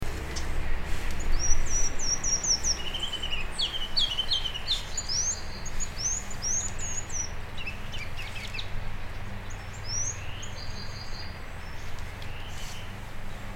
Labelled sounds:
Ruby-crowned Kinglet (Corthylio calendula)
- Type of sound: song
- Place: Swan Lake, Victoria, Vancouver Island, BC, Canada
- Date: 2013-03-17 10:38